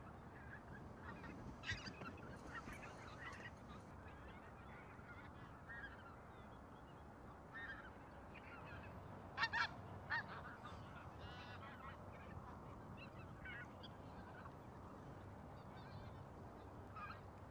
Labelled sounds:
Pink-footed Goose (Anser brachyrhynchus)
- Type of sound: call
- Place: Wolsum, Súdwest Fryslân, Friesland, Netherlands
- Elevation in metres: 0
- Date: 2016-11-13 14:12